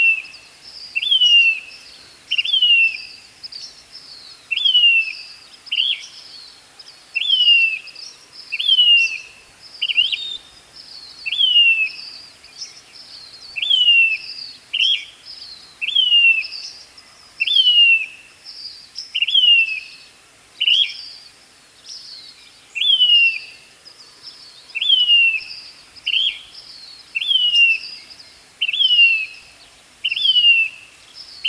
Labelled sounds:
Say's Phoebe (Sayornis saya)
- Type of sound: song